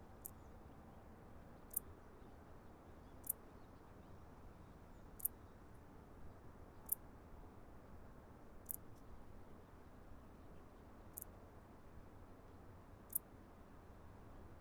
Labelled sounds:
Perez's Saddle Bush-cricke (Parasteropleurus perezii)
- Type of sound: calling song